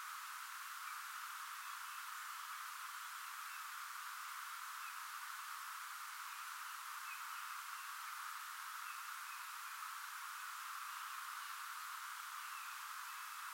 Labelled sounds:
Eurasian Blackcap (Sylvia atricapilla)
- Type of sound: song